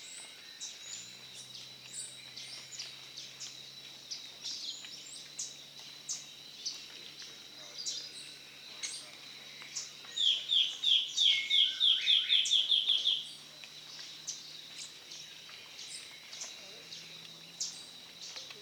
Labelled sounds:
Bare-crowned Antbird (Gymnocichla nudiceps)
- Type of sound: song